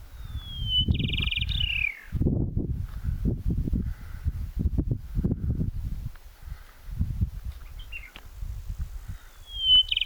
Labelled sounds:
African Rock Pipit (Anthus crenatus)
- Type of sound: song